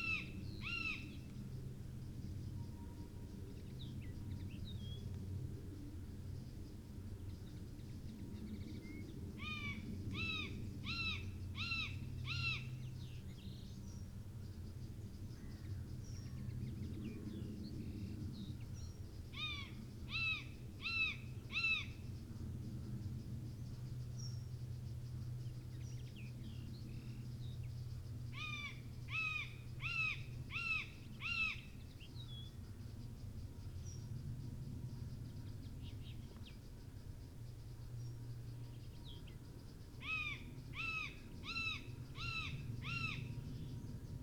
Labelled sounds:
Common Buzzard (Buteo buteo)
- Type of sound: call